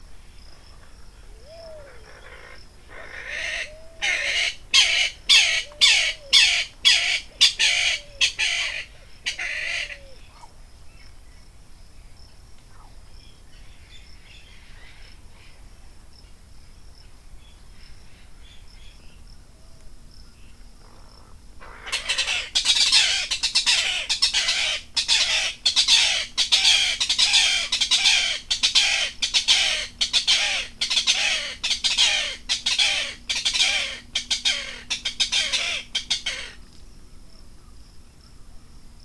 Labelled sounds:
Plain-flanked Rail (Rallus wetmorei)
- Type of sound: song
- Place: Morrocoy NP, Falcon, Venezuela
- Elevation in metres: 0
- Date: 2003-07-27 07:00
- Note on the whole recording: ID certainty 100%. (Archiv. tape 172 side B track 9 seq. A)